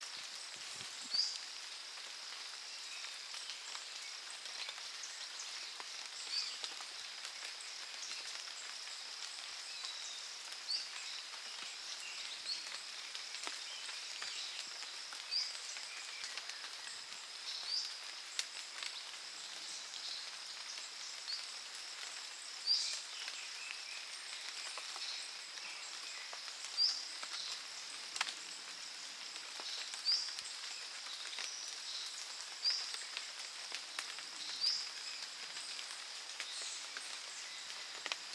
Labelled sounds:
Salvadori's Antwren (Myrmotherula minor)
- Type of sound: song
- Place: APA do Cairuçu - Paraty - RJ, Brazil
- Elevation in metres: 200
- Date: 2011-12-29 08:59